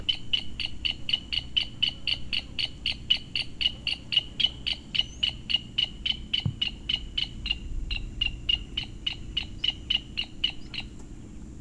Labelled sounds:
Russet-crowned Crake (Rufirallus viridis)
- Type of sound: call
- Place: Nueva Esperanza, Pando, BO, Bolivia
- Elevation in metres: 150
- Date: 2005-11-05 16:10
- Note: Habitat: Grassy area in middle of village. Weather: Hot, humid. Perch height: 5m. Id-ed by: Voice+sight. Sex of main vocalizer: M?. Number vocalizing: 1